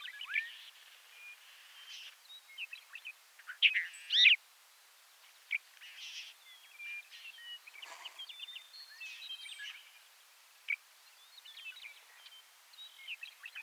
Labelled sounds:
Bobolink (Dolichonyx oryzivorus)
- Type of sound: song